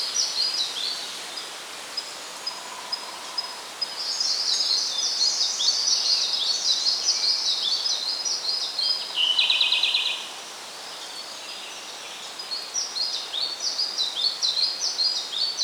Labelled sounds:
Common Chiffchaff (Phylloscopus collybita)
- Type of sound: song